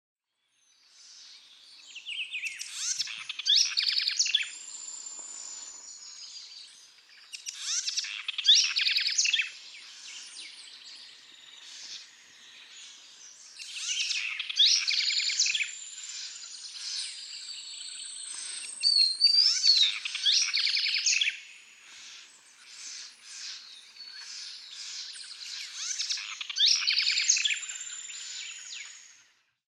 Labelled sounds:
House Wren (Troglodytes aedon)